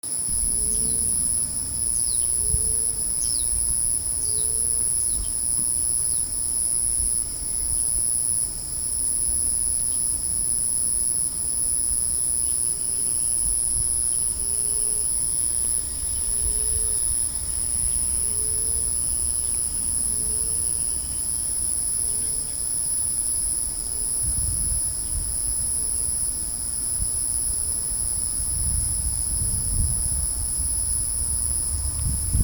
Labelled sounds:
Common Emerald Dove (Chalcophaps indica)
- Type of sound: song
- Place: Taiwan, Nantou County, Taiwan Province
- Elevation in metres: 260
- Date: 2020-08-28 17:36